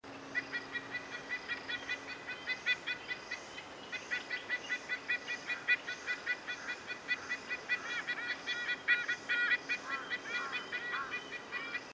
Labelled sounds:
White-bellied Sea Eagle (Haliaeetus leucogaster)
- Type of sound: call
- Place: Phuket, Nai Yang Beach, Thailand
- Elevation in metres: 10
- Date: 2019-03-05 17:06